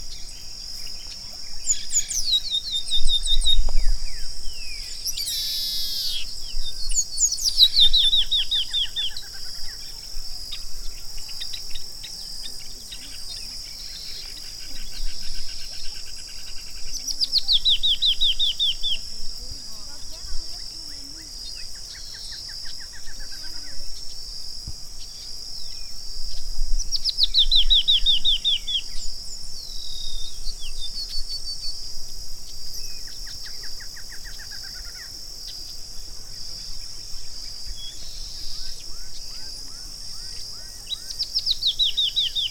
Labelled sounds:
Masked Yellowthroat (Geothlypis aequinoctialis)
- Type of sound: song
- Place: Isla La nueva, Mocagua, Puerto Nariño, Amazonas., Colombia
- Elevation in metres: 60
- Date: 2021-07-31 07:00